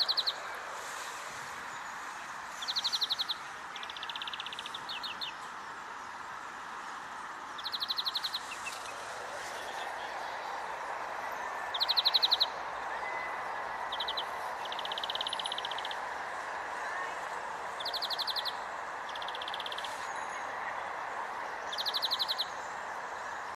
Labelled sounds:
European Greenfinch (Chloris chloris)
- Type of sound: song